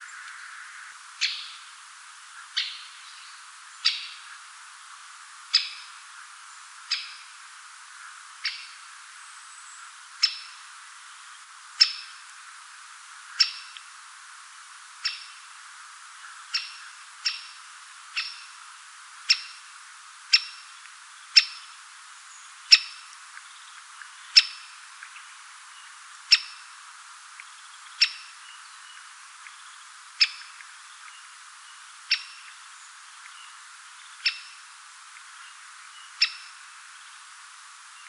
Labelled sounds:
Great Spotted Woodpecker (Dendrocopos major)
- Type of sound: call
- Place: Siebentischwald, Augsburg, Bavarian Swabia, Bavaria, Germany
- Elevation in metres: 500
- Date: 2014-10-25 09:30